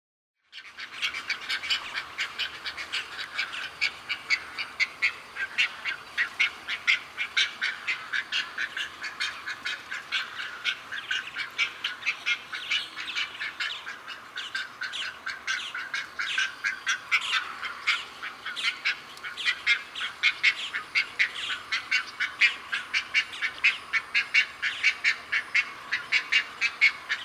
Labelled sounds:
Great Egret (Ardea alba)
- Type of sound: begging call
- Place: Wakodahatchee Wetlands, Palm Beach County, Florida, United States
- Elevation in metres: 10
- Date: 2014-07-11 09:06